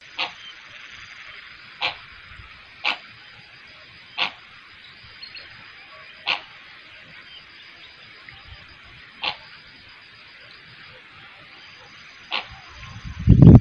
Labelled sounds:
Black-headed Heron (Ardea melanocephala)
- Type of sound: call
- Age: juvenile
- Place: Mandegee farm, oloitoktok, Kenya
- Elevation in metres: 1500
- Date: 2021-08-24 18:43
- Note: juvenile on top of a tree